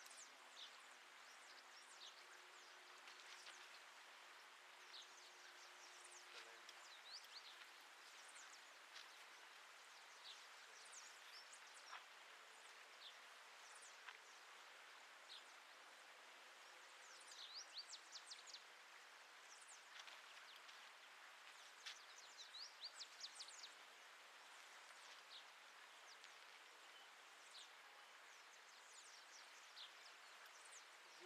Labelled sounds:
Chestnut-throated Seedeater (Sporophila telasco)
- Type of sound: song